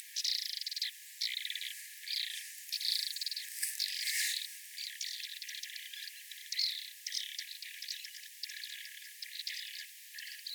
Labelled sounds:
Mediterranean Short-toed Lark (Alaudala rufescens)
- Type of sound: song